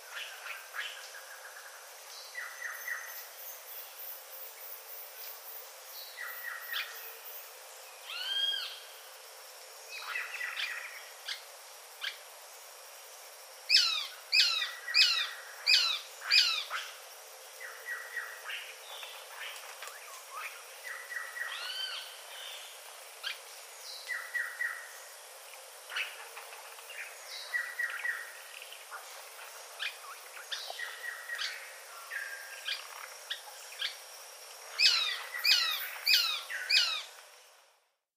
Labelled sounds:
Ochre-bellied Flycatcher (Mionectes oleagineus)
- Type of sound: call